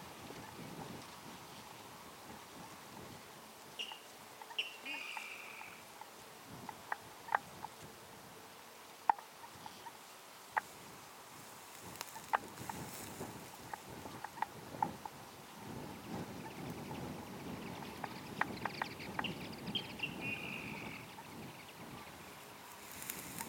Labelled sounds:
Water Rail (Rallus aquaticus)
- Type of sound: song